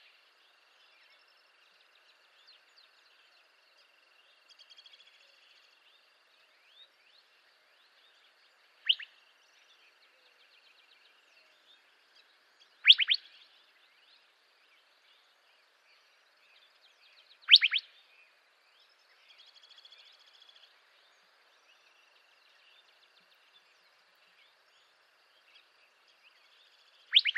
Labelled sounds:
Curve-billed Thrasher (Toxostoma curvirostre)